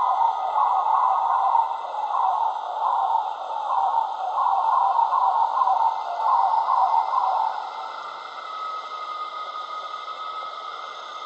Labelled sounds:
Spot-winged Wood Quail (Odontophorus capueira)
- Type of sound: song